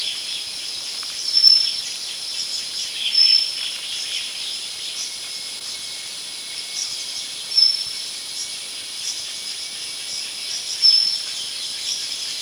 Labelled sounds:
White-crowned Forktail (Enicurus leschenaulti)
- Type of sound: call
- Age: adult
- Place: Sepilok Forest Reserve, Malaysia
- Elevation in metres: 60
- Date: 1982-12-27 11:30
- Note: Inundated forest patch after rain, along main trail